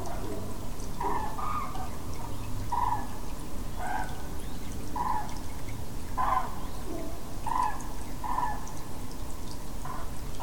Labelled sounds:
Common Crane (Grus grus)